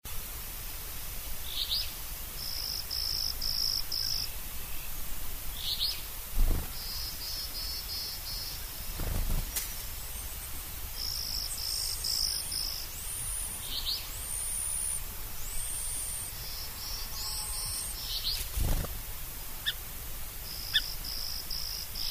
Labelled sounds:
Alder Flycatcher (Empidonax alnorum)
- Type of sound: song
- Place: Foam Lake No. 276 (near Margo), Division No. 10, Saskatchewan, Canada
- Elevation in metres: 550
- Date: 2013-06-14 06:00
- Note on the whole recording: Uploaded by Ian Cruickshank. High buzzing calls from 0:12 and from 4:53 likely Song Sparrow